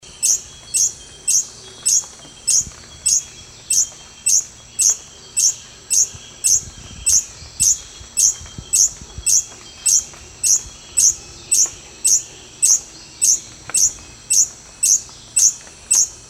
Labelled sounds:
Long-billed Hermit (Phaethornis longirostris)